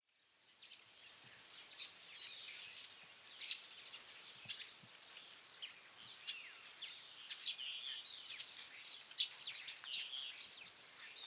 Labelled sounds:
Eurasian Tree Sparrow (Passer montanus)
- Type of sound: call, song
- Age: adult
- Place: Canedo, Ribeira de Pena, Vila Real, Portugal
- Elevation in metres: 550
- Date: 2021-01-18 16:30